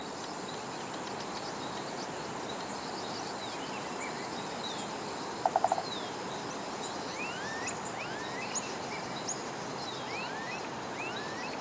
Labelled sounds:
Crimson-crested Woodpecker (Campephilus melanoleucos)
- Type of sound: drumming
- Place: Santa María, Boyacá, Colombia
- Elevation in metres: 850
- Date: 2016-07-01 10:30